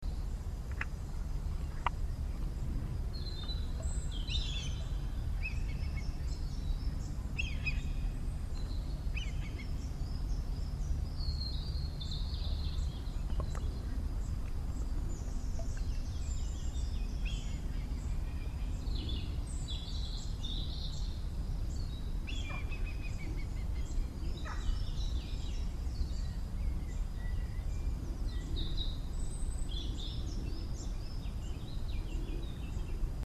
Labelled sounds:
Black Kite (Milvus migrans)
- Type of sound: call
- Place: Margem do Rio Minho, Vila Nova de Cerveira, Viana do Castelo, Portugal
- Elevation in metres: 0
- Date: 2018-06-23 08:38
- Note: Contact call